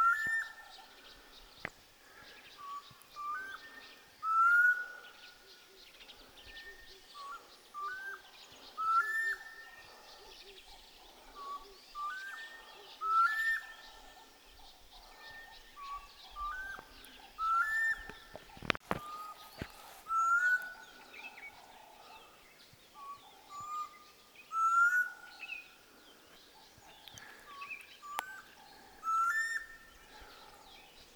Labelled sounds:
Black Cuckoo (Cuculus clamosus)
- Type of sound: call